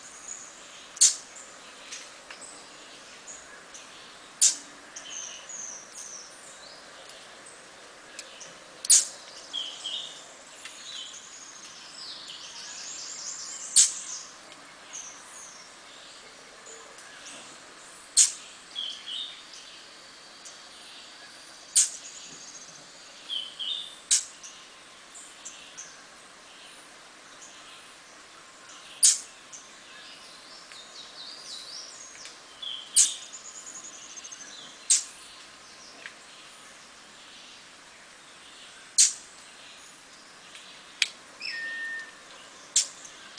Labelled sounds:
Rufous Gnateater (Conopophaga lineata)
- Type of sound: call
- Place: Vidal Ramos, Santa Catarina, Brazil
- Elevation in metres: 360
- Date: 2012-01-03 08:15